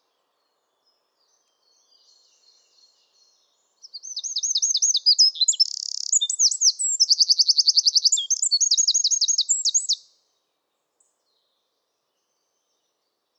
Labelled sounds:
Eurasian Wren (Troglodytes troglodytes)
- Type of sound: song